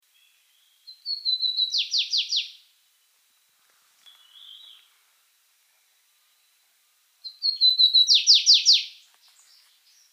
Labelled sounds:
Flavescent Warbler (Myiothlypis flaveola)
- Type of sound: song
- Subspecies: flaveola
- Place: Tucavaca area, PN Kaa Iya, Departamento de Santa Cruz, Bolivia
- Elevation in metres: 300
- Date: 2021-11-02 16:46